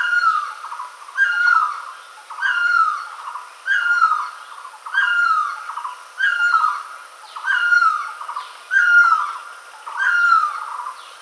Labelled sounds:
Great Barbet (Psilopogon virens)
- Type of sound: song